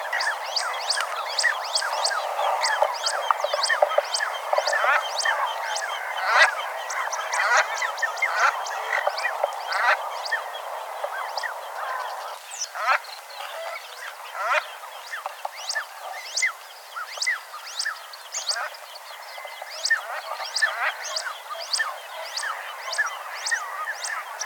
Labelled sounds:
Common Shelduck (Tadorna tadorna)
- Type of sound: alarm call, call, flight call
- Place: Vauvert, Gard, Occitanie, France
- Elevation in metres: 0
- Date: 2017-03-08 06:30
- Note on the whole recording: various calls in flight (nasal, whistle, piping alarm)